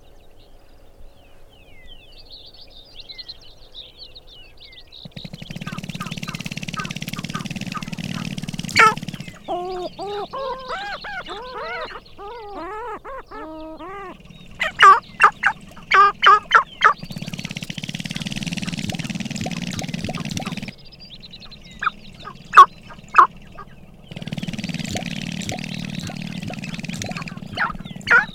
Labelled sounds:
Sharp-tailed Grouse (Tympanuchus phasianellus)